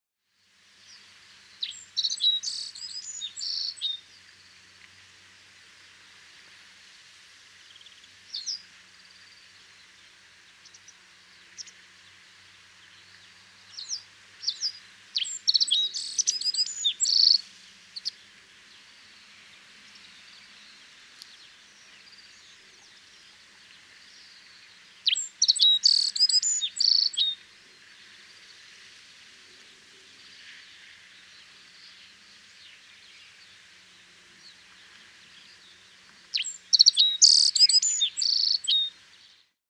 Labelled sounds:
Black-faced Bunting (Emberiza spodocephala)